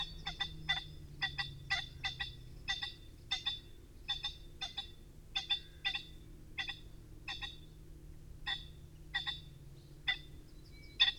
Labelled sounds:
Common Pheasant (Phasianus colchicus)
- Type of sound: call
- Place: Ryedale District (near Helperthorpe), North Yorkshire, England, United Kingdom
- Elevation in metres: 80
- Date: 2015-08-12 08:24
- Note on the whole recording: Pheasant calls ... not filtered ... parabolic ... background noise